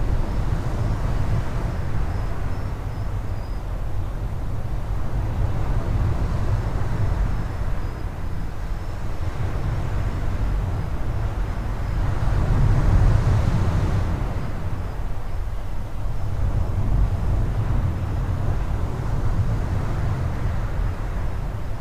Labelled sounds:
White-rumped Swift (Apus caffer)